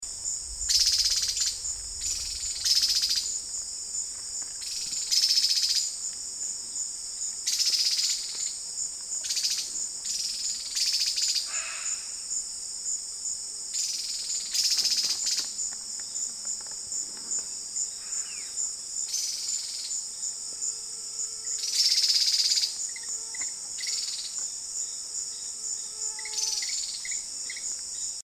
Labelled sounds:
Silvered Antbird (Sclateria naevia)
- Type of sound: song
- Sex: female, male
- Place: Caño Lagunilla - Morelia, Caquetá, Colombia
- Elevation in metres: 260
- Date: 2021-04-25 13:00
- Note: 2 Individuos en borde de caño de aguas claras, vocalización frecuente ., se mueve en medio de la vegetación baja buscando invertebrados